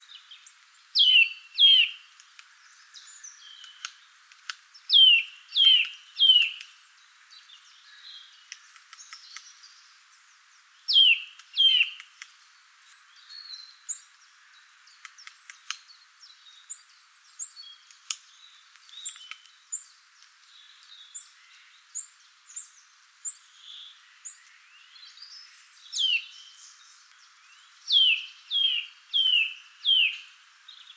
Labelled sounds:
Eurasian Nuthatch (Sitta europaea)
- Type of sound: song
- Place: Bentveld, Zandvoort, Noord-Holland, Netherlands
- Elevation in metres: 0
- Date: 2017-03-28 10:00